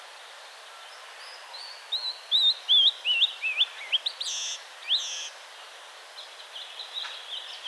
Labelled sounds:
Canyon Wren (Catherpes mexicanus)
- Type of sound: song
- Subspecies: mexicanus
- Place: Xochimilco (near Ciudad de México), Ciudad de México, Mexico
- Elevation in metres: 2300
- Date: 2020-02-24 07:00
- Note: MA1Len 13 PARABOLA EN TASCAM DR-40X